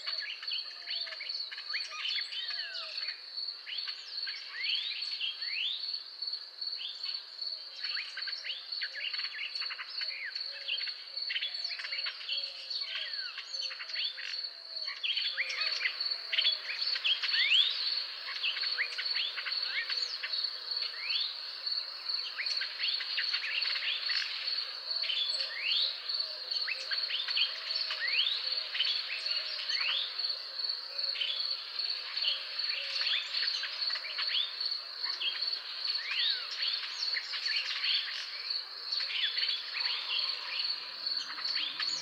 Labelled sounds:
Hooded Oriole (Icterus cucullatus)
- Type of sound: dawn song